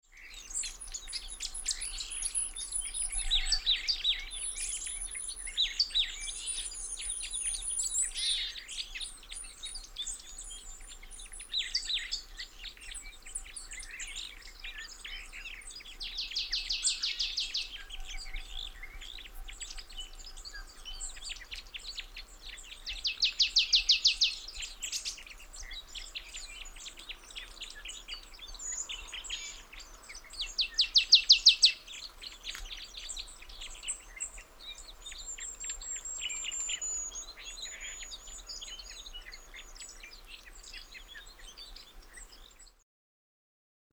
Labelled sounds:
Marsh Tit (Poecile palustris)
- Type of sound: song
- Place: Mława (near Mlawa), Mława County, Masovian Voivodeship, Poland
- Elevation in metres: 160
- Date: 2017-01-15 11:00